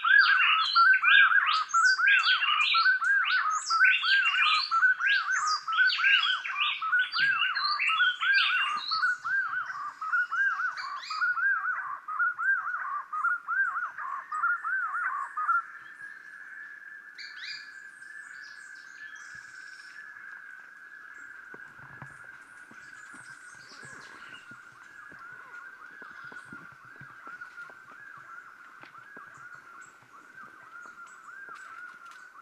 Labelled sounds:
Black-fronted Wood Quail (Odontophorus atrifrons)
- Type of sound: Song